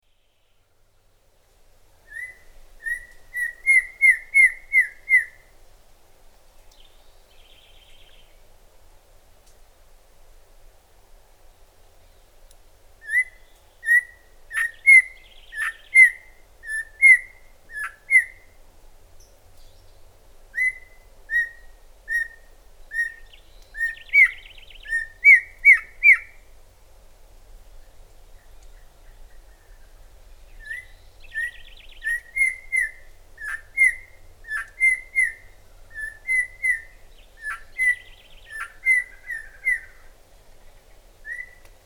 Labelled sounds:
White-browed Antpitta (Hylopezus ochroleucus)
- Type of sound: song
- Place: Vitória da Conquista, Bahia, Brazil
- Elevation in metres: 900
- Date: 2022-09-30 08:15